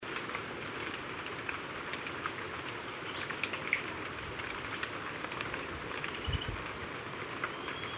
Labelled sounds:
Yellow-bellied Chat-Tyrant (Silvicultrix diadema)
- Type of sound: call
- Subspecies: gratiosa
- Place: Azuay: Arenales, right bank of Río Paute, Ecuador
- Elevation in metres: 2400
- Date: 1993-02-13 06:19